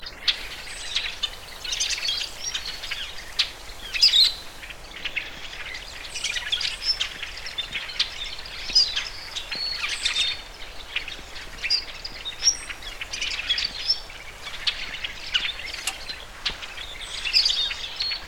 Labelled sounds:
Rusty Blackbird (Euphagus carolinus)